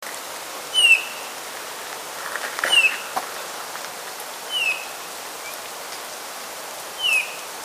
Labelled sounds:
Azores Bullfinch (Pyrrhula murina)
- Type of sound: call
- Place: São Miguel, Azores, Portugal
- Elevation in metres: 600
- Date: 2014-09-30 15:00